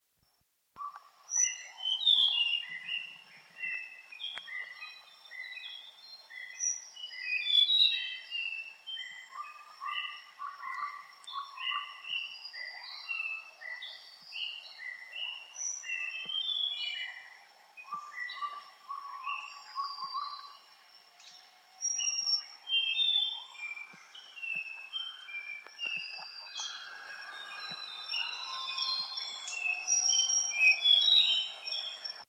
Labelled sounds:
Grey-chested Jungle Flycatcher (Cyornis umbratilis)
- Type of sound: song
- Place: Kalimantan; Barito Ulu, Indonesia
- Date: 1990-08-16
- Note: Previously published on AVoCet as AV4310. Certainty: not specifically indicated; recordist normally sees birds recorded and indicates if any question. GPS: IBA centroid. noise reduction